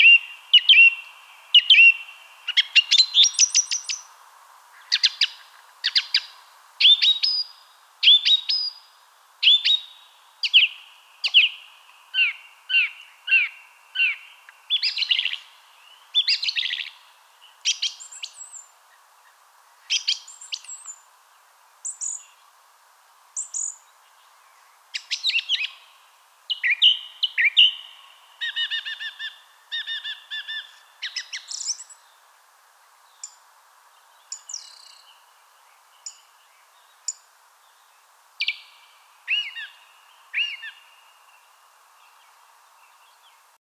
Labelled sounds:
Song Thrush (Turdus philomelos)
- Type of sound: song